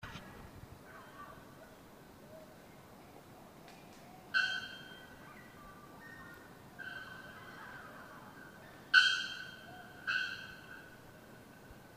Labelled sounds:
Bare-throated Bellbird (Procnias nudicollis)
- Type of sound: song
- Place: Brasil/RJ/Angra dos Reis/Ilha grande/redes ECOAVES, Brazil
- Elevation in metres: 220
- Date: 2012-07-14 07:37